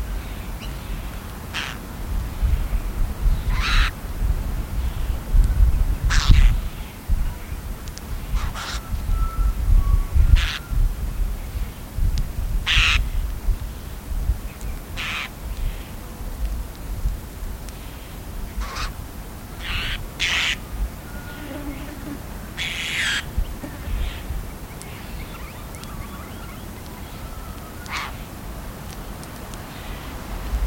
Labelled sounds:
Apostlebird (Struthidea cinerea)
- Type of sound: call
- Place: Victoria; Hatta-Kulkyne National Park, N, Australia
- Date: 2000-01-04